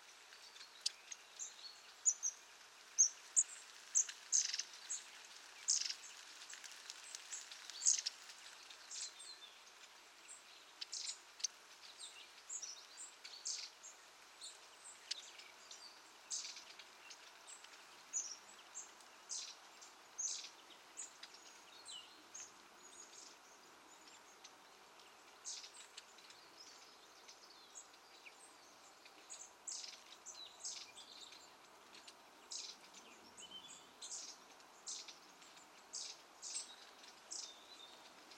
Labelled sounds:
Long-tailed Tit (Aegithalos caudatus)
- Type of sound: call